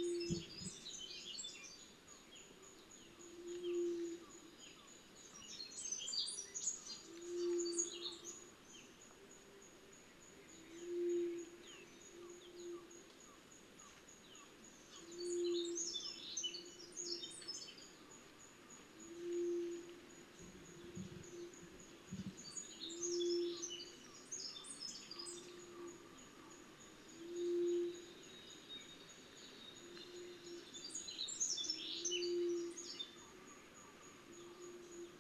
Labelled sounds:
White-faced Quail-Dove (Zentrygon albifacies)
- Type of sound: song